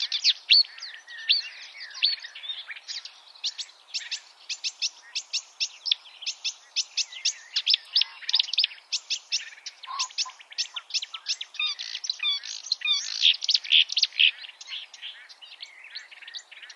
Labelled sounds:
Marsh Warbler (Acrocephalus palustris)
- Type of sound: song